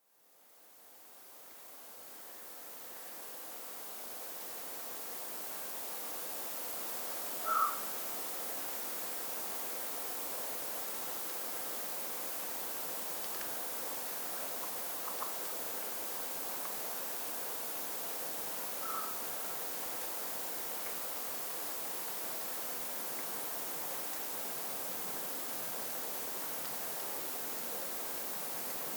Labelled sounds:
Eurasian Bittern (Botaurus stellaris)
- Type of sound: flight call, nocturnal flight call
- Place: Ida Gerhard, Netherlands
- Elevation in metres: 10
- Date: 2021-06-24 01:49